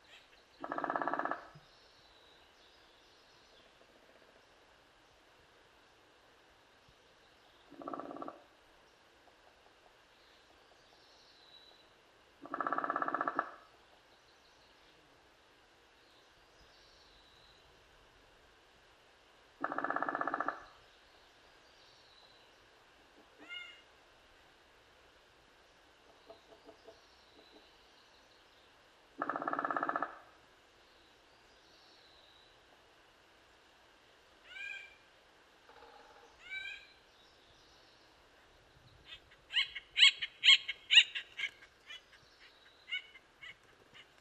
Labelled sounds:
Acorn Woodpecker (Melanerpes formicivorus)